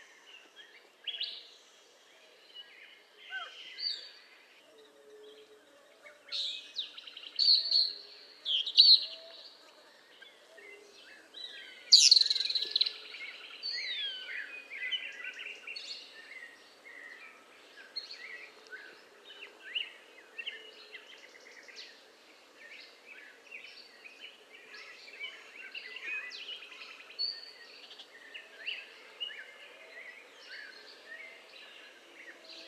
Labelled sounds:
Thick-billed Kingbird (Tyrannus crassirostris)
- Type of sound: call